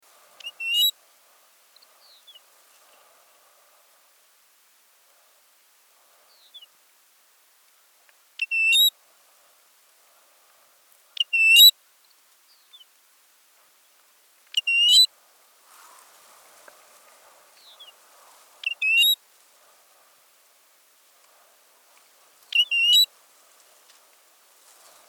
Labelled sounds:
American Golden Plover (Pluvialis dominica)
- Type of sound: call
- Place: Nome-Kougarok Road, Nome, Alaska, United States
- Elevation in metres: 100
- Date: 2015-06-01 07:51
- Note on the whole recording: Approx location only. Possibly same bird as XC354804